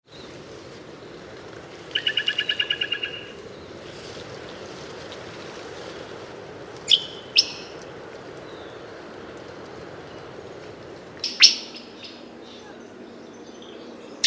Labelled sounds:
Grey-eared Honeyeater (Lichmera incana)
- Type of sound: call, song
- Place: Lifou, New Caledonia, France
- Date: 2009-06-28